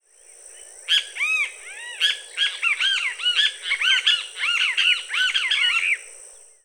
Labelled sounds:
Great Kiskadee (Pitangus sulphuratus)
- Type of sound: duet
- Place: Welder Wildlife Refuge, San Patricio County, Texas, United States
- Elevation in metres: 12
- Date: 2008-05-31 07:38